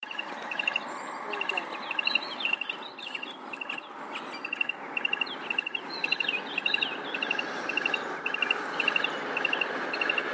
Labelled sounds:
Stierling's Wren-Warbler (Calamonastes stierlingi)
- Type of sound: song
- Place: Chobe, North-West District, Botswana
- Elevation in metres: 1000
- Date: 2016-12-12 10:30
- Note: Bird calling from a tree in Chobe National Park